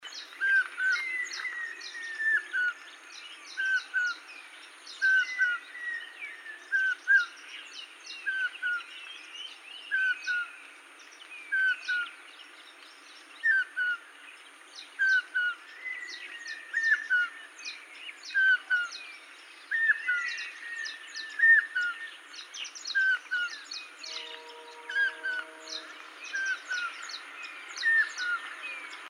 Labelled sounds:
Stork-billed Kingfisher (Pelargopsis capensis)
- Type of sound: duet, flight call
- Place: Pale-Velsao, Goa, India
- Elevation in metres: 0
- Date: 2021-06-23 07:55
- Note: First a single bird was calling in flight. There was another king fisher too in vicinity which later started responding .Could be part of some courtship display